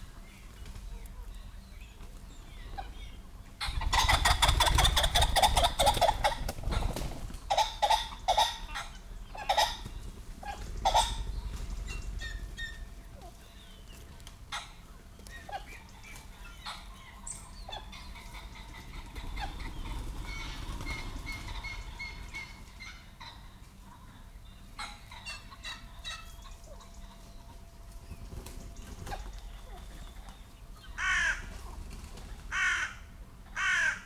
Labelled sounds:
Common Pheasant (Phasianus colchicus)